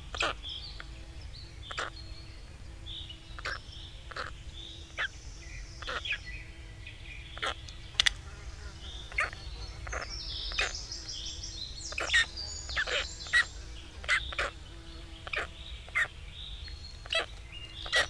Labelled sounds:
Black Stork (Ciconia nigra)